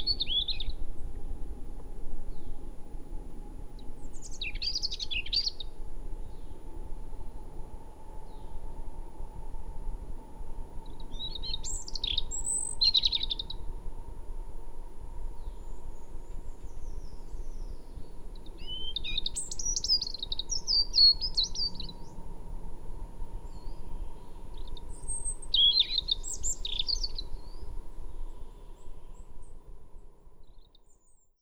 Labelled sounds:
European Robin (Erithacus rubecula)
- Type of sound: song